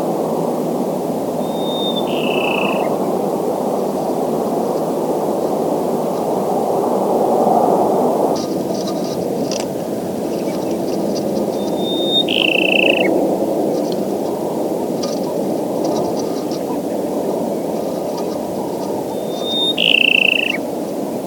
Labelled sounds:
African Rock Pipit (Anthus crenatus)
- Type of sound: song